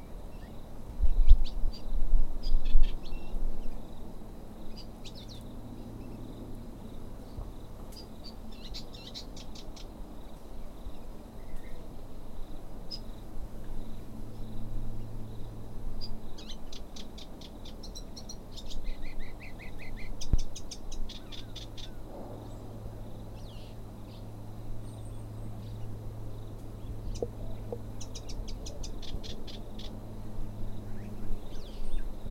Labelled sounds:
African Reed Warbler (Acrocephalus baeticatus)
- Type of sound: song